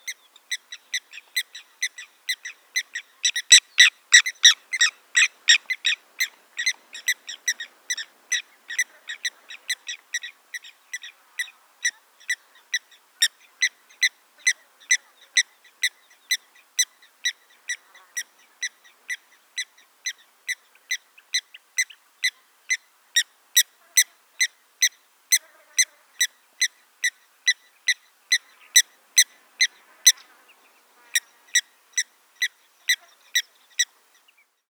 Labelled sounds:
Blacksmith Lapwing (Vanellus armatus)
- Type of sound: call